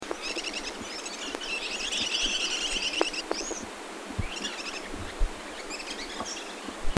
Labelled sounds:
Short-crested Flycatcher (Myiarchus ferox)
- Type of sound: call
- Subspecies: ferox
- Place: Porto Seguro, Bahia, Brazil
- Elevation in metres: 80
- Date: 2012-10-16 06:30
- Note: FNJV 29841 - Casa da Floresta